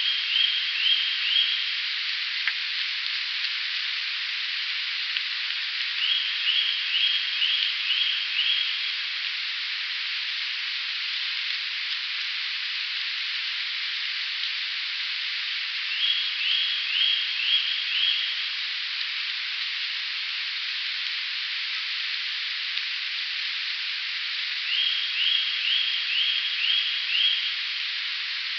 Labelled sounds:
Eurasian Nuthatch (Sitta europaea)
- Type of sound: call